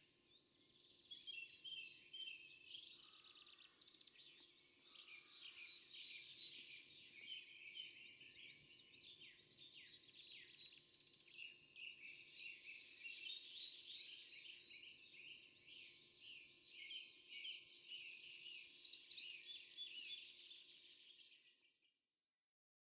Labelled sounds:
Eurasian Treecreeper (Certhia familiaris)